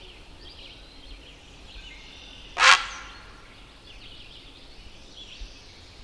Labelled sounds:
Great Blue Heron (Ardea herodias)
- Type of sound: flight call
- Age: adult
- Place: Brownfield Bog WMA, Oxford Co., Maine, United States
- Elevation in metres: 120
- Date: 2017-06-11 6:00
- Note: natural vocalization while flying over